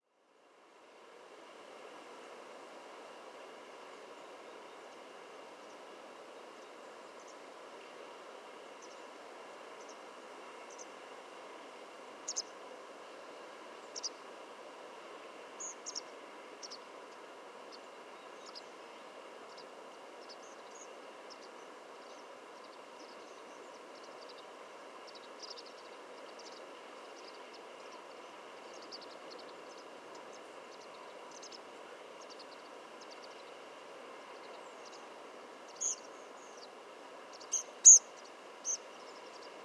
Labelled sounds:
White Wagtail (Motacilla alba)
- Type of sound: call, flight call
- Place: Landsort, Nynäshamn Municipality, Stockholms län, Sweden
- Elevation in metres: 10
- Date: 2023-09-04 08:00
- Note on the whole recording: Diurnal migrants